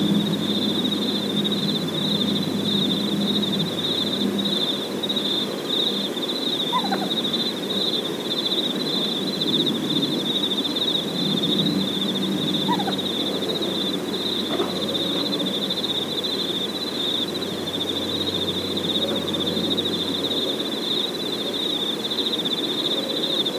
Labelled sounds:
Western Screech Owl (Megascops kennicottii)